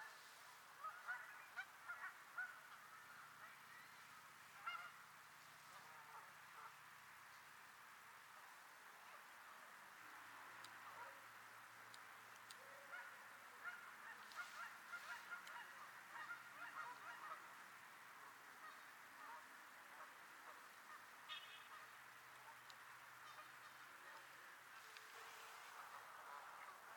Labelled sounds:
Cackling Goose (Branta hutchinsii)